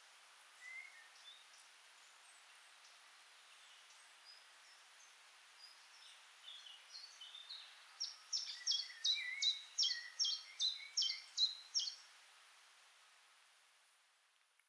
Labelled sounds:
Common Chiffchaff (Phylloscopus collybita)
- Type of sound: song